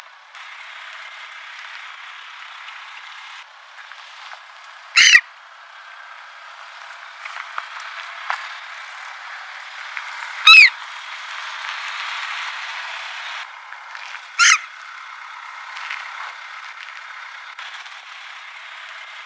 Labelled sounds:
Andean Gull (Chroicocephalus serranus)
- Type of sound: call
- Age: adult
- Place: Putre (near Chungara), Parinacota, Arica y Parinacota, Chile
- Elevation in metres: 4600
- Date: 2023-11-13 08:30
- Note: Vocalizations from single individual in area with several others